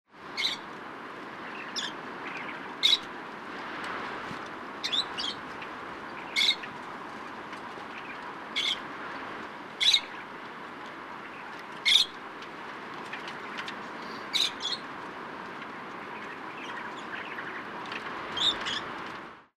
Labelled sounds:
Rosy-faced Lovebird (Agapornis roseicollis)
- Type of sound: call
- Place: Hohenstein Lodge, Namibia
- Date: 2016-11-09 17:00